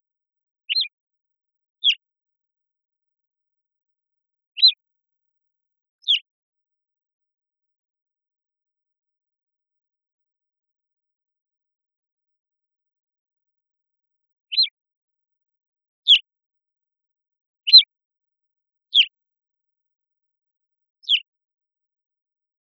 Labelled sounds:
Buffy Pipit (Anthus vaalensis)
- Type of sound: song